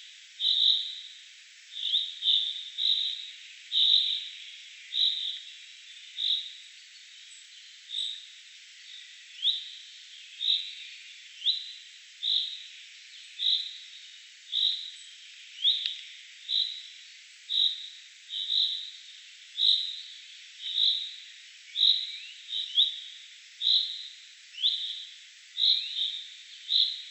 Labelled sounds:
Common Chaffinch (Fringilla coelebs)